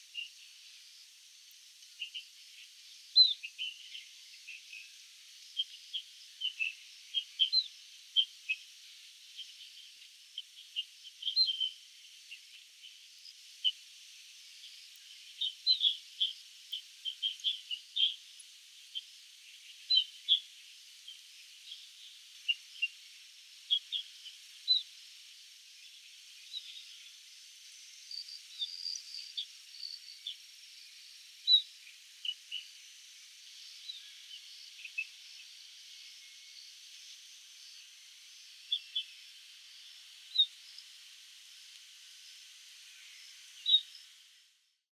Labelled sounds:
Scaly-breasted Munia (Lonchura punctulata)
- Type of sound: call